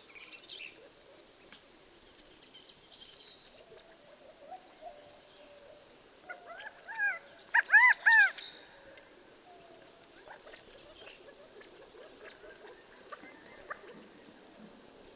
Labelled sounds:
California Quail (Callipepla californica)